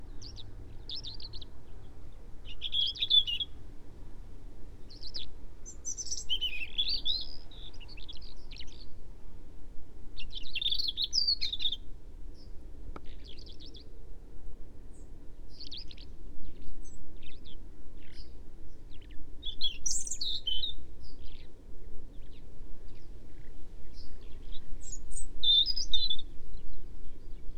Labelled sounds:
European Robin (Erithacus rubecula)
- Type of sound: song
- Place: Ryedale District (near Helperthorpe), North Yorkshire, England, United Kingdom
- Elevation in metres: 80
- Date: 2016-10-23 09:09